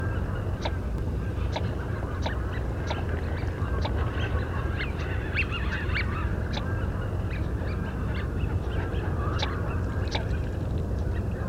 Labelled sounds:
Northern Shoveler (Spatula clypeata)
- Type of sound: call
- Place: Benschop, Montfoort, Utrecht, Netherlands
- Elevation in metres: 0
- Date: 2021-01-16 10:15